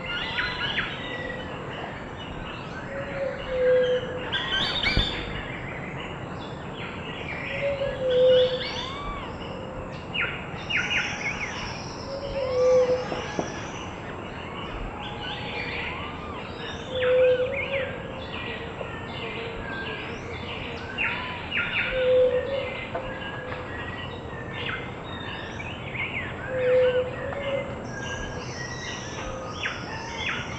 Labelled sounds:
Grey-fronted Dove (Leptotila rufaxilla)
- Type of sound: song